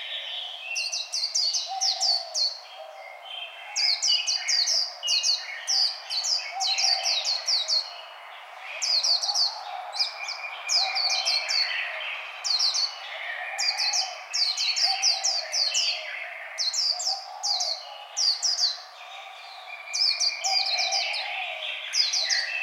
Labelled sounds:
Swinhoe's White-eye (Zosterops simplex)
- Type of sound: dawn song